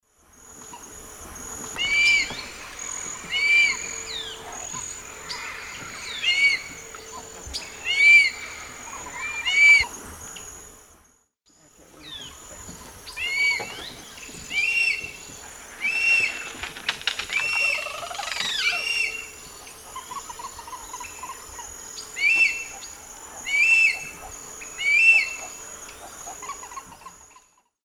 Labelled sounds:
Black-collared Hawk (Busarellus nigricollis)
- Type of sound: call
- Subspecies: nigricollis
- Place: Mato Grosso do Sul: 'Pousada Caiman', Brazil
- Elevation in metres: 110